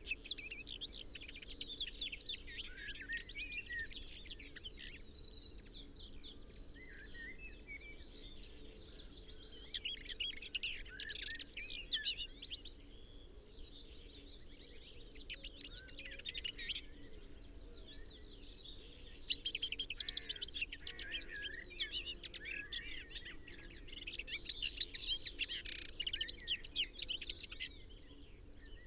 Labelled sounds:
Lesser Whitethroat (Curruca curruca)
- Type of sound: song